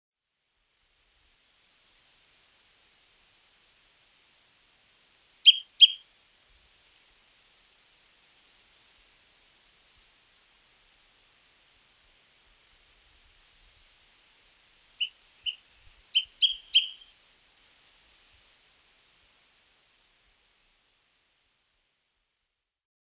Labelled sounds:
Smoke-colored Pewee (Contopus fumigatus)
- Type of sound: call
- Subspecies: ardosiacus
- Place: Finca La Carbonera (canon del rio Toche), Tolima, Colombia
- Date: 1998-06-12